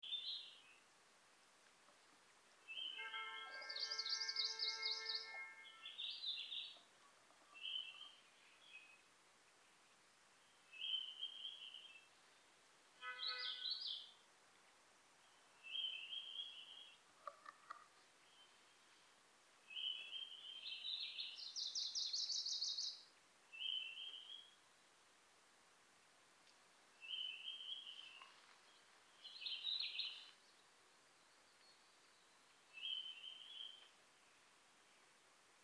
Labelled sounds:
White-browed Bush Robin (Tarsiger indicus)
- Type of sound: song
- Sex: male
- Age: adult
- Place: 太子垭, Hubei Province Shen Nongjia NR, China
- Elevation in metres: 2600
- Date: 2023-05-13 11:58